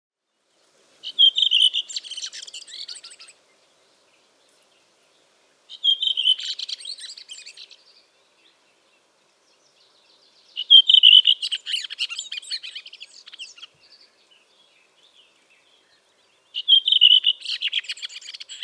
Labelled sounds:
Redwing (Turdus iliacus)
- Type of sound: song
- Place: Stange, Hedmark, Norway
- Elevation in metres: 150
- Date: 2019-05-29 11:30